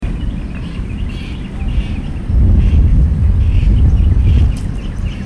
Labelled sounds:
Sunda Teal (Anas gibberifrons)
- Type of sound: alarm call, flight call
- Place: Nusa Dua lagoon, Nusa Dua, Badung, Bali, Indonesia
- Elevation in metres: 10
- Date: 2017-03-12 16:00
- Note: alarm call of 4 birds while taking off from a lagoon